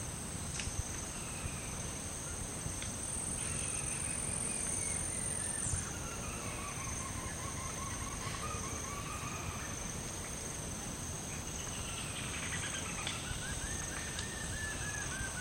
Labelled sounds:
Amazonian Barred Woodcreeper (Dendrocolaptes certhia)
- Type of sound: improvisational singing